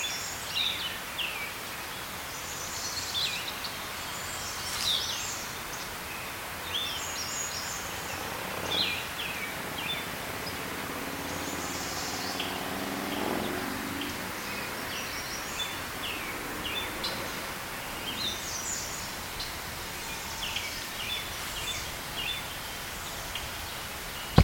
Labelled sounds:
Yellow-throated Vireo (Vireo flavifrons)
- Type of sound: song